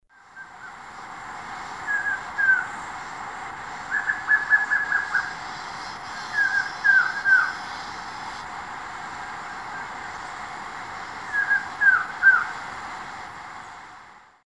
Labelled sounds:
Collared Trogon (Trogon collaris)
- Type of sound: song
- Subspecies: virginalis
- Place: Esmeraldas: Reserva Jatun Sacha de Bilsa, Ecuador
- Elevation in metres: 500
- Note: Moore et al. 2013: Bird Sounds of Ecuador DVD Several birds. One interval shortened